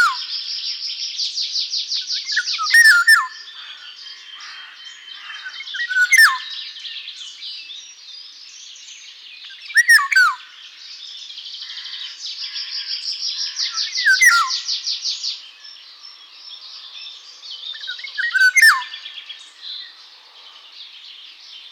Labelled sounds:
Eurasian Golden Oriole (Oriolus oriolus)
- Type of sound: song